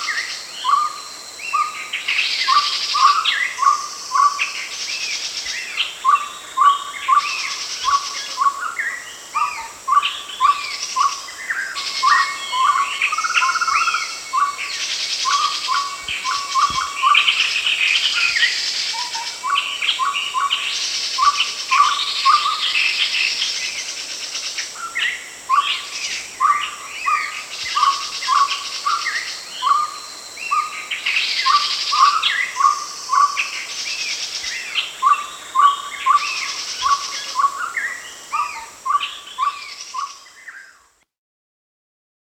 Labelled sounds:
Chestnut-rumped Babbler (Stachyris maculata)
- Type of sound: song